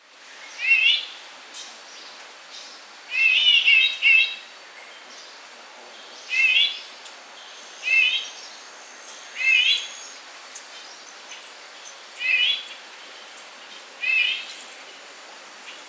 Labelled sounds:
Grey-eyed Bulbul (Iole propinqua)
- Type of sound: call
- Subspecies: propinqua
- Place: near Pha Kluay Mai Campground, Khao Yai National Park, Nakhon Ratchasima, Thailand
- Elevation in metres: 700
- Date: 2016-04-26 08:30